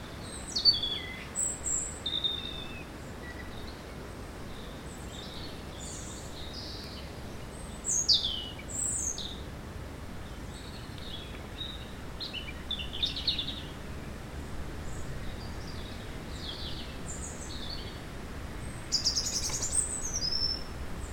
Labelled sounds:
European Robin (Erithacus rubecula)
- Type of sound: song